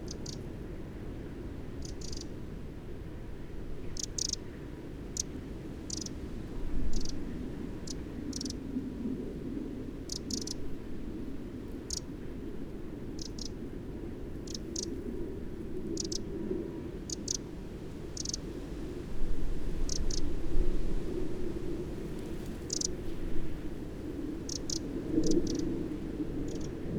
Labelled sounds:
Eurasian Wren (Troglodytes troglodytes)
- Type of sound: call